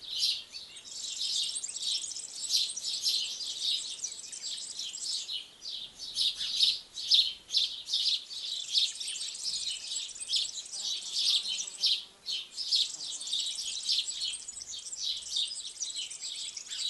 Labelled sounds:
House Sparrow (Passer domesticus)